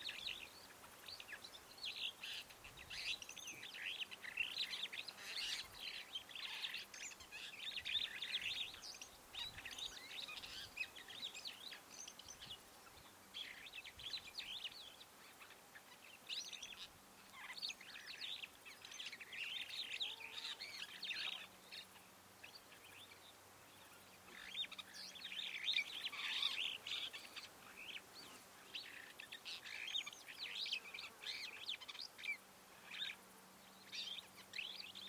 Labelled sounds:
Superb Starling (Lamprotornis superbus)
- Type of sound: song